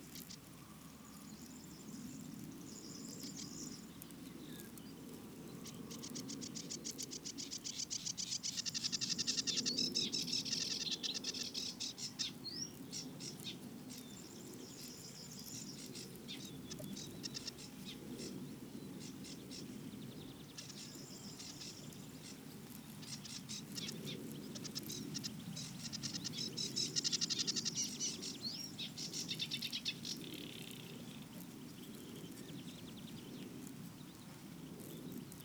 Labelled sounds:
Sedge Warbler (Acrocephalus schoenobaenus)